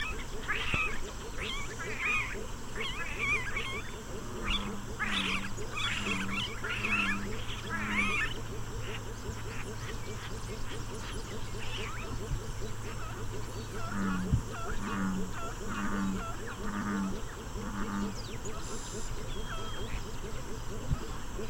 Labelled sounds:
Smooth-billed Ani (Crotophaga ani)
- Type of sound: call
- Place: La Lagartera, Near Puerto Inca, Naranjal, Guayas, Ecuador
- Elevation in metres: 20
- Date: 2020-02-12 18:41